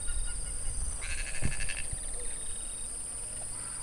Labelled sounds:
Snail Kite (Rostrhamus sociabilis)
- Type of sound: call
- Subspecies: sociabilis
- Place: Pouso Alegre, Mato Grosso, Brazil
- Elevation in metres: 120
- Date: 2017-07-20 09:30